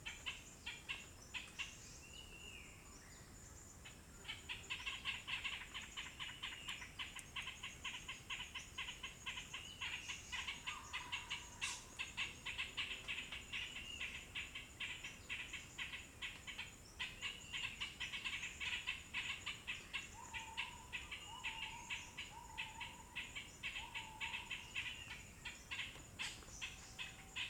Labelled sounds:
Puff-throated Bulbul (Alophoixus pallidus)
- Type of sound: call
- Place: Thma Doun Pov (near Khum Thma Doun Pov), Thma Bang, Koh Kong Province, Cambodia
- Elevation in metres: 110
- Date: 2019-04-09 07:00
- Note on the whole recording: Unattended ~12 hours recording. Ambisonics microphone decoded to binaural